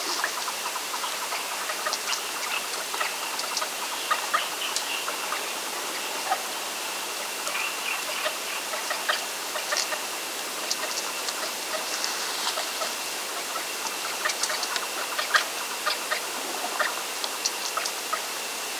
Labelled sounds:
Griffon Vulture (Gyps fulvus)
- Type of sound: call
- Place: Parque Nacional de Monfragüe (near Torrejón el Rubio), Cáceres, Extremadura, Spain
- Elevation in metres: 260
- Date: 2018-07-01 07:00